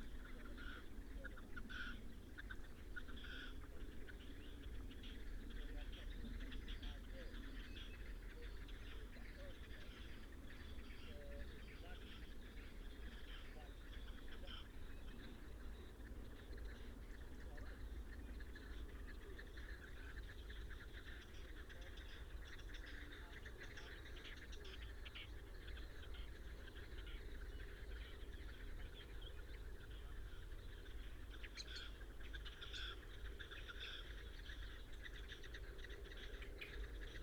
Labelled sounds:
Red-legged Partridge (Alectoris rufa)